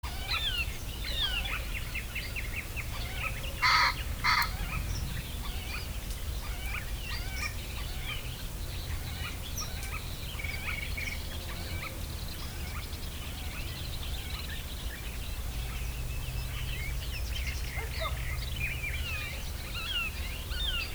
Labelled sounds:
Common Pheasant (Phasianus colchicus)
- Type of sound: song
- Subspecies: zerafschanicus
- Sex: male
- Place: Karaulbazar District, Bukhara Province, Uzbekistan
- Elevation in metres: 220
- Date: 2014-05-09 05:00